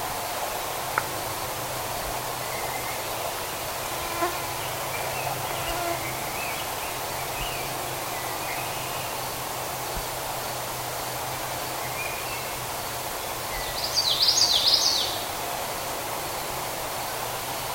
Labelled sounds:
Common Yellowthroat (Geothlypis trichas)
- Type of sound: song